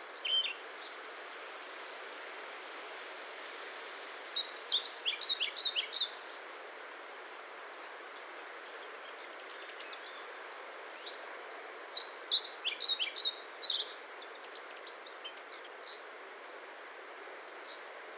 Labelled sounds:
European Pied Flycatcher (Ficedula hypoleuca)
- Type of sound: song